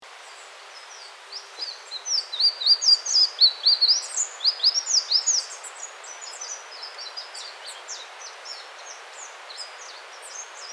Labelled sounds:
Golden-fronted Whitestart (Myioborus ornatus)
- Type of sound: song
- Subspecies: chrysops
- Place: RNA Loro Orejiamarillo, Jardín, Antioquia, Colombia
- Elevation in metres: 2800
- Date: 2008-07-28 10:40